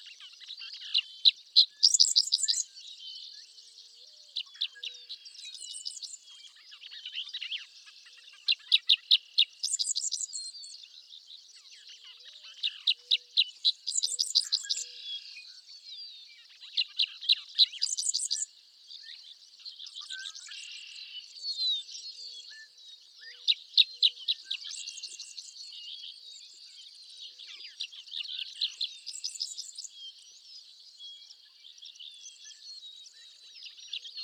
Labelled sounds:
Dickcissel (Spiza americana)
- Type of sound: dawn song